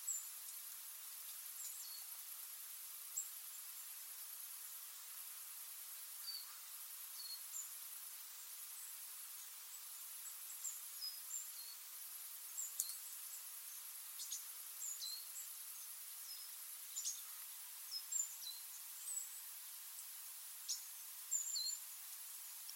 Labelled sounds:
Coal Tit (Periparus ater)
- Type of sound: call